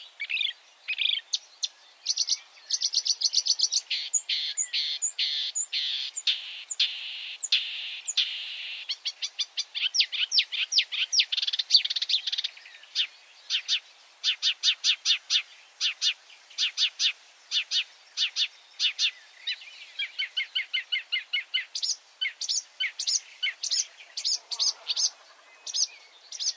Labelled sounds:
Marsh Warbler (Acrocephalus palustris)
- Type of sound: song